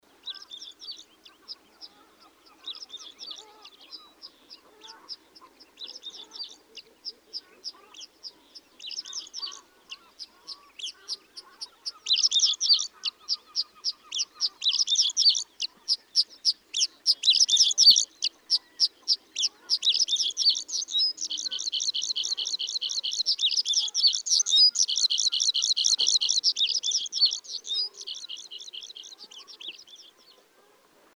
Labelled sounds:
Blyth's Pipit (Anthus godlewskii)
- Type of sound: song
- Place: Bayankhongorijn Khukh Nuur, Mongolia
- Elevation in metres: 3100
- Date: 2013-06-04 07:57